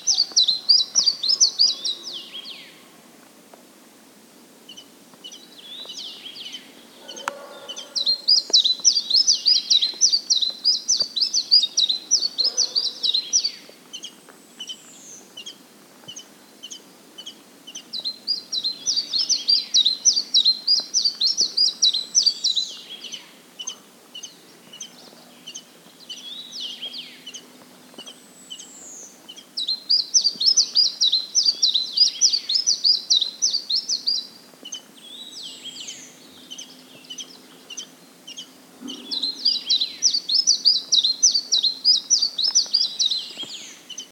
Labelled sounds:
Common Chiffchaff (Phylloscopus collybita)
- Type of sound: song